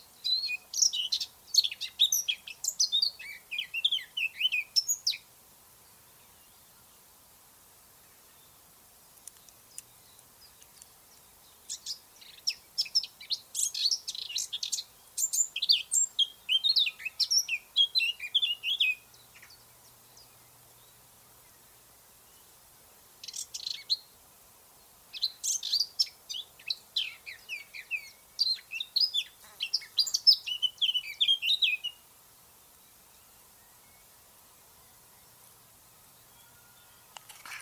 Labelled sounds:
Eurasian Blackcap (Sylvia atricapilla)
- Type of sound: song